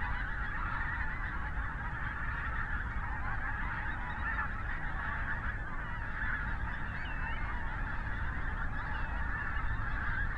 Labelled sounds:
Pink-footed Goose (Anser brachyrhynchus)